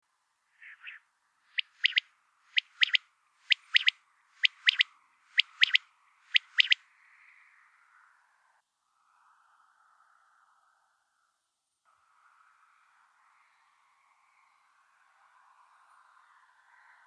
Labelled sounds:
Common Quail (Coturnix coturnix)
- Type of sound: song
- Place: Suomus, Varkaus, Northern Savonia, Finland
- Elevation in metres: 90
- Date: 2007-06-29 23:00